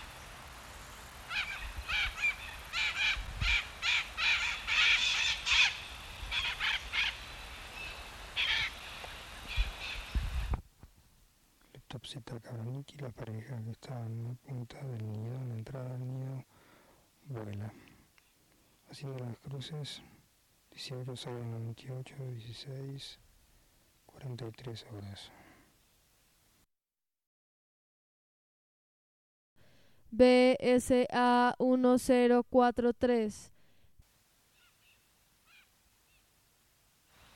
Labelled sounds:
Golden-plumed Parakeet (Leptosittaca branickii)
- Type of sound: call